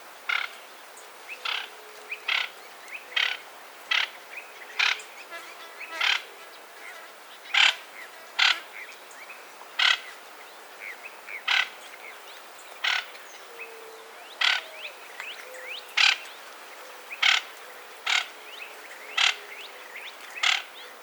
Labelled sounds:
Plain Chachalaca (Ortalis vetula)
- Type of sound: call
- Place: Sabal Palm Sanctuary, Brownsville, Texas, United States
- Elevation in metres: 10
- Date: 2011-07-02 10:45
- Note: Low rattling call of bird in bushes. Possibly an alarm? High pass filtered at 500 Hz